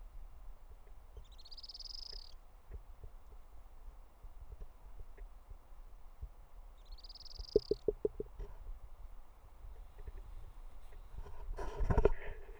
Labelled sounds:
Streak-backed Canastero (Asthenes wyatti)
- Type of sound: song
- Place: Capac Ñan above Achupallas near Chiripungo, prov. Chimborazo, Ecuador
- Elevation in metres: 3700
- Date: 2021-07-13 08:30
- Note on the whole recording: Response to playback sounded similar to natural vocalisation. Open, dry, "semi-paramo" vegetation recovering from fire, with abundant Puya spp